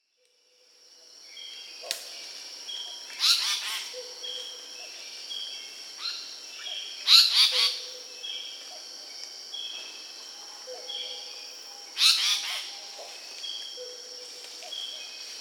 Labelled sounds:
Blyth's Paradise Flycatcher (Terpsiphone affinis)
- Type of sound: call
- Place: near Ginseng Camp, Maliau Basin, Sabah, Malaysia
- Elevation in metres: 750
- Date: 2015-07-28 10:00